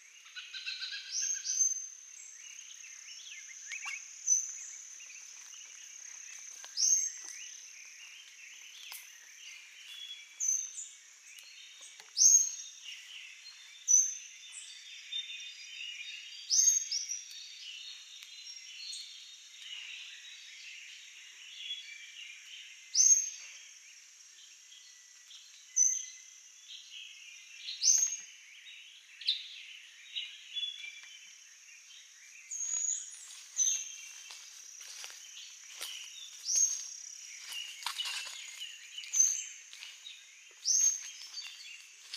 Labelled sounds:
Yellowish Flycatcher (Empidonax flavescens)
- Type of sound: call